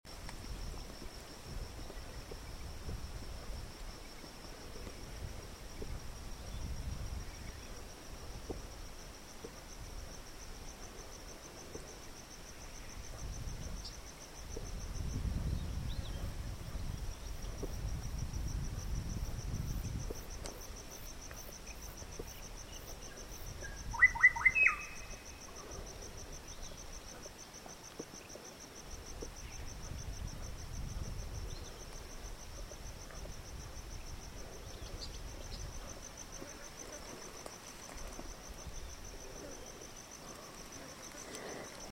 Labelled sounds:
Weebill (Smicrornis brevirostris)
- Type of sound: call, flight call
- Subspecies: flavescens
- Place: Desailly, Queensland, Australia
- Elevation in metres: 400
- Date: 2013-06-25 16:30
- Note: The quiet metallic notes are the flight call, with one of the usual musical whistled notes when they perched briefly